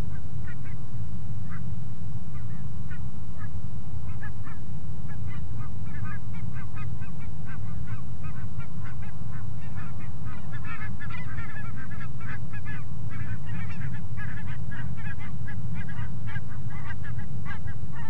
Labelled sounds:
Barnacle Goose (Branta leucopsis)
- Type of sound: flight call